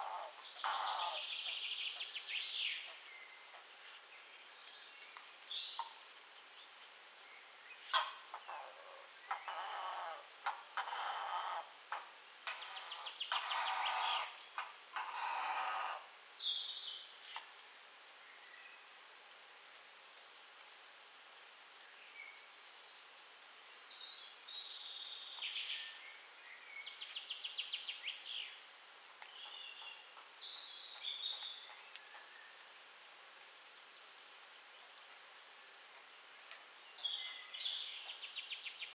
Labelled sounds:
Grey Heron (Ardea cinerea)
- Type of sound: call
- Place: Grünsink (near Hofstetten), Landsberg am Lech, Oberbayern, Bayern, Germany
- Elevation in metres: 650
- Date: 2015-06-28 18:04
- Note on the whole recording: Same scenario as in XC261369, two weeks later. Adults, the nestlings partly have left